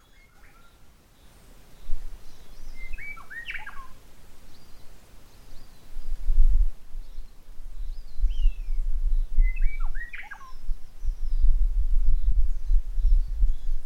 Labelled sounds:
Whiskered Wren (Pheugopedius mystacalis)
- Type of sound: call
- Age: adult
- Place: Apia, Apía, Risaralda, Colombia
- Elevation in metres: 2100
- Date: 2020-03-25 11:00